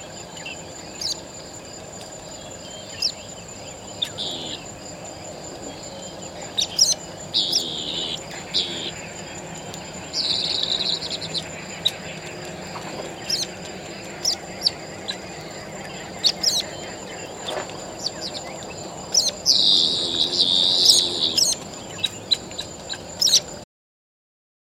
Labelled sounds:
Cut-throat Finch (Amadina fasciata)
- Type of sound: call